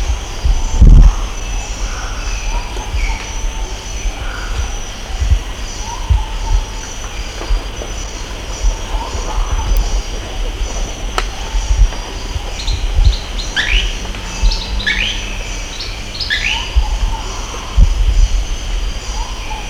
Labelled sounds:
Blue-crowned Manakin (Lepidothrix coronata)
- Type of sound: call